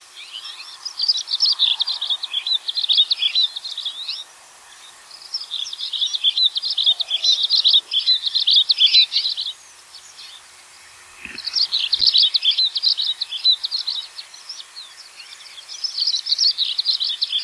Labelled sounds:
Przevalski's Finch (Urocynchramus pylzowi)
- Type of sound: song
- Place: Hainan, Qinghai, China
- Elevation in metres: 3900
- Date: 2014-07-04 16:00